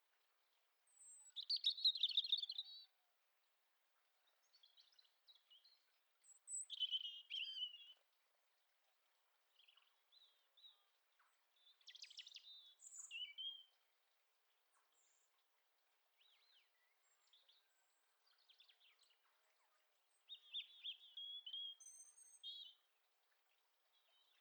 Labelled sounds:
European Robin (Erithacus rubecula)
- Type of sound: song